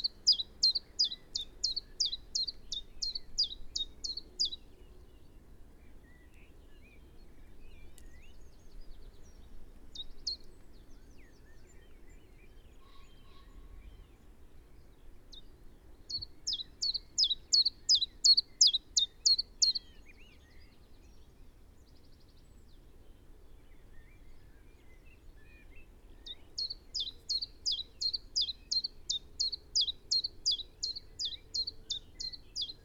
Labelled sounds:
Common Chiffchaff (Phylloscopus collybita)
- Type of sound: song